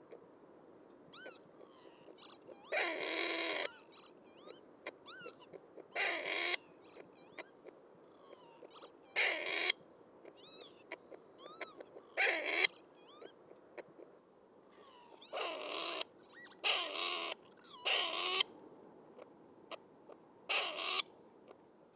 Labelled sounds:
Grey Partridge (Perdix perdix)
- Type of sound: song